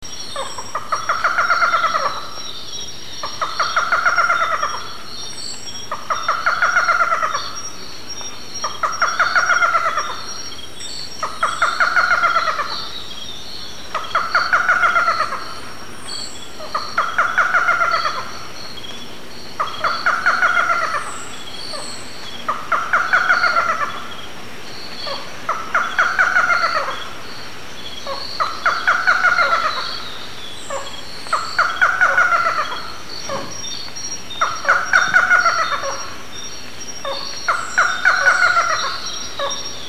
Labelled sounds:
Cryptic Forest Falcon (Micrastur mintoni)
- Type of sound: song
- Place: Serra dos Carajás, PA, Brazil
- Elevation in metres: 700
- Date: 2009-02-13 06:25